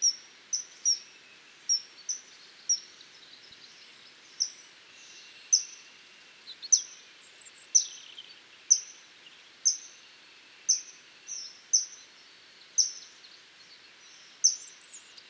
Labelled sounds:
Common Kingfisher (Alcedo atthis)
- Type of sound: song